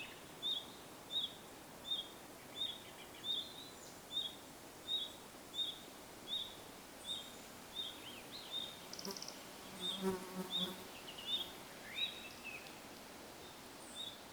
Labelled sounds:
Red-breasted Flycatcher (Ficedula parva)
- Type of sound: alarm call